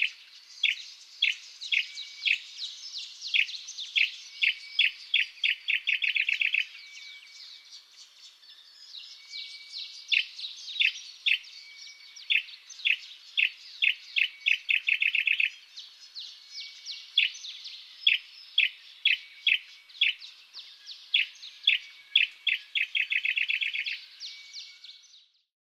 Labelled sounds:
Little Rush Warbler (Bradypterus baboecala)
- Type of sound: song